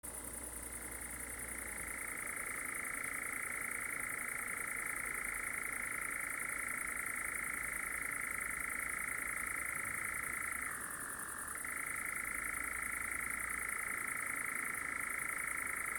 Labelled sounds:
European Nightjar (Caprimulgus europaeus)
- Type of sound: song
- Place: Yamanchurino, Yalchiksky District, Chuvashia Republic, Russian Federation
- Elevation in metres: 100
- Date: 2022-07-22 21:30